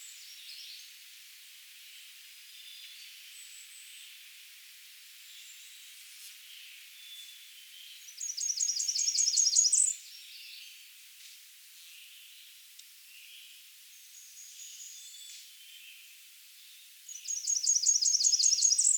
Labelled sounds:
Blackburnian Warbler (Setophaga fusca)
- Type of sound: song